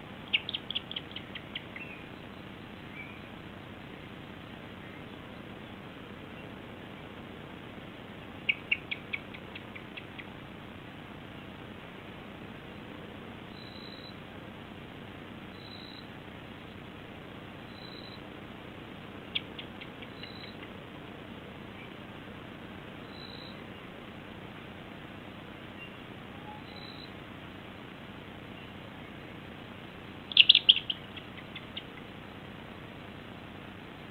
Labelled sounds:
Crested Honey Buzzard (Pernis ptilorhynchus)